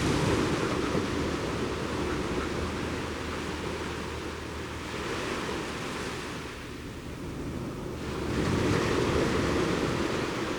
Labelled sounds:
Northern Fulmar (Fulmarus glacialis)
- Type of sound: call